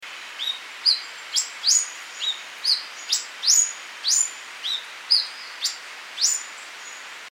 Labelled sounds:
Yellow-throated Bush Tanager (Chlorospingus flavigularis)
- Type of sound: song
- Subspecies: flavigularis
- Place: Rio Bombuscaro area, Podocarpus NP, Zamora Chinchipe, Ecuador
- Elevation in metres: 1400
- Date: 2018-04-03